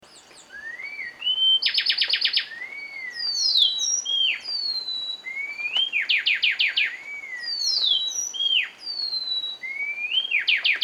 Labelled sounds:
Coraya Wren (Pheugopedius coraya)
- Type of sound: song
- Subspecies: coraya
- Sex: female, male
- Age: adult
- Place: PN Virua, Roraima, Brazil
- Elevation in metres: 60
- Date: 2021-10-12 06:30